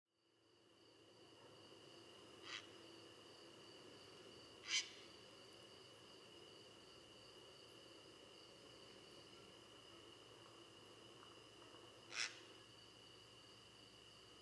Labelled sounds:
Purple Heron (Ardea purpurea)
- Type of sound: nocturnal flight call
- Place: El Baix Camp (near Riudecols), Tarragona, Catalunya, Spain
- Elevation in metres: 320
- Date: 2022-08-27 02:30